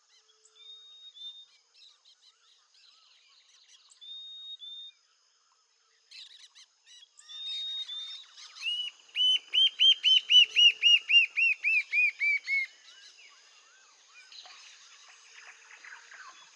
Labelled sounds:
Narrow-billed Woodcreeper (Lepidocolaptes angustirostris)